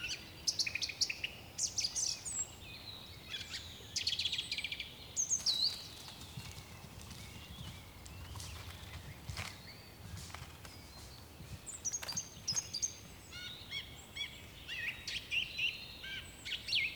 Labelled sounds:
Song Thrush (Turdus philomelos)
- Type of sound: song